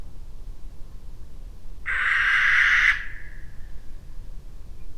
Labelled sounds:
Western Barn Owl (Tyto alba)
- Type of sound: flight call
- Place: Arrondissement du Blanc (near Saint-Michel-en-Brenne), Indre, Centre-Val de Loire, France
- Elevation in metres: 100
- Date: 2023-11-25 22:52